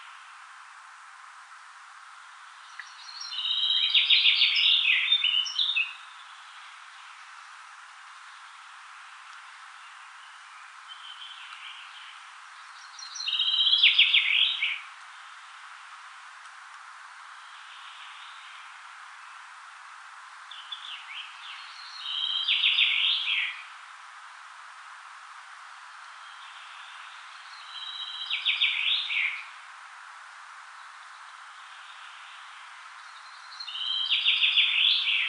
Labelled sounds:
Common Chaffinch (Fringilla coelebs)
- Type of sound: song